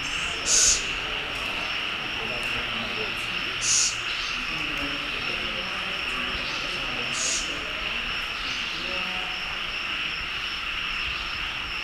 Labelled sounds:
Collared Scops Owl (Otus lettia)